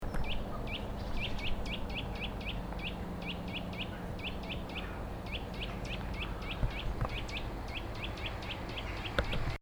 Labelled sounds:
Eurasian Nuthatch (Sitta europaea)
- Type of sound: call
- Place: Great Britain, Rutland, England, United Kingdom
- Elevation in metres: 100
- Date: 2019-11-20 11:30